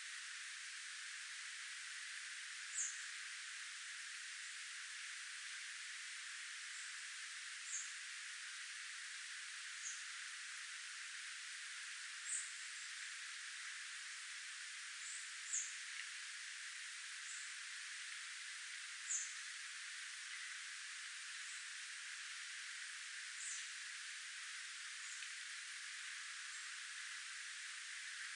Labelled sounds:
Hawfinch (Coccothraustes coccothraustes)
- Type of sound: call